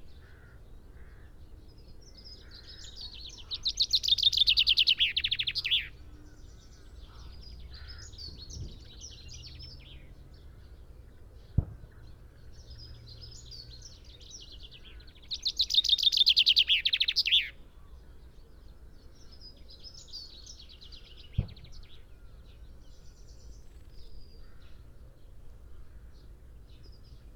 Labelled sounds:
Common Chaffinch (Fringilla coelebs)
- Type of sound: song